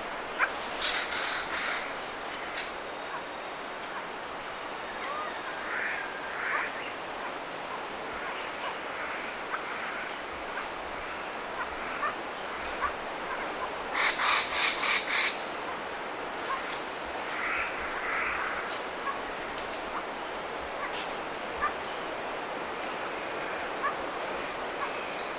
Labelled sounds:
Black Laughingthrush (Melanocichla lugubris)
- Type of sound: call, song
- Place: The Gap, Selangor, Malaysia
- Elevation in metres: 900
- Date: 2013-09-11 14:00
- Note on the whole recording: A large group of birds on both sides of the road starting with some contact calls as they foraged then into some song? if you want to call it that